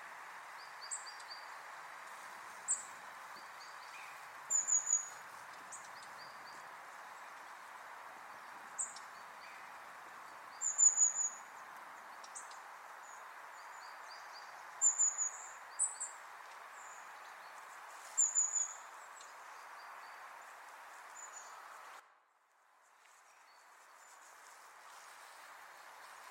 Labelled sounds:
Long-tailed Tit (Aegithalos caudatus)
- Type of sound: flight call